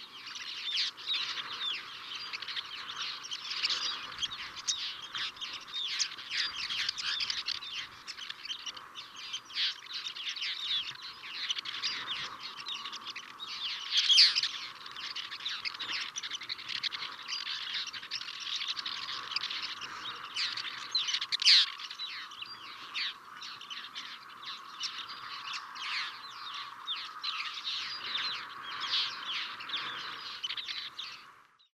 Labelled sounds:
South African Cliff Swallow (Petrochelidon spilodera)
- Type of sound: call